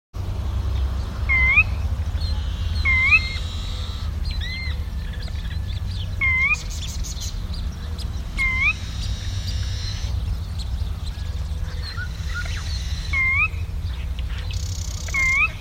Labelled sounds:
Sora (Porzana carolina)
- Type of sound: call
- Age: adult
- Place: Prineville, Crook County, Oregon, United States
- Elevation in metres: 850
- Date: 2021-06-14 08:11
- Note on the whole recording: Recorded with Voice Record Pro on iPhone7, normalized to -3dB and converted to mp3. Beginning and end trimmed to remove noises by the recordist but otherwise no modifications. Bird was calling from the thick reeds that lined one of the pools